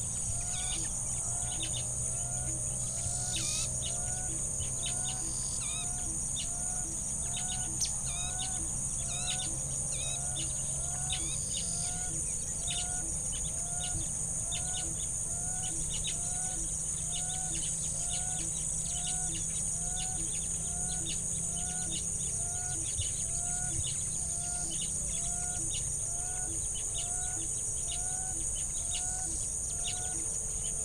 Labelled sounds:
Red-chested Flufftail (Sarothrura rufa)
- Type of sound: song